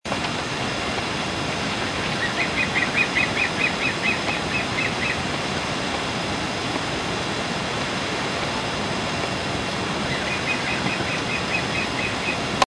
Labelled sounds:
Black-chested Buzzard-Eagle (Geranoaetus melanoleucus)
- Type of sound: call
- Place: Pedra da Boca, Passa e Fica, state of Rio Grande do Norte, Brazil
- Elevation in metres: 150
- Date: 2003-10-25 16:00
- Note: open, rocky area, in caatinga